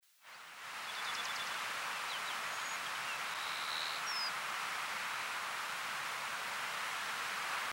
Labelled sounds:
Grass Wren (Cistothorus platensis)
- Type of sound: song
- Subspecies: tolimae
- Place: Colombia Finca Buenos Aires, vereda Cocora (Quebrada Cardenas), Quindio, Colombia
- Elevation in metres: 3700
- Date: 1998-11-23 08:13